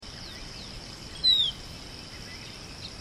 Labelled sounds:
Greyish Baywing (Agelaioides badius)
- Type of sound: call
- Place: Brazil Banhado do Maçarico, Rio Grande, Rio Grande do Sul, Brazil
- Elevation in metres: 9
- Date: 2011-10-23 18:00